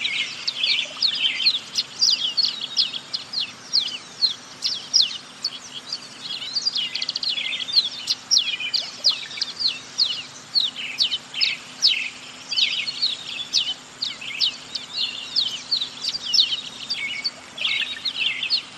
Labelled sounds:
Chestnut-bellied Seedeater (Sporophila castaneiventris)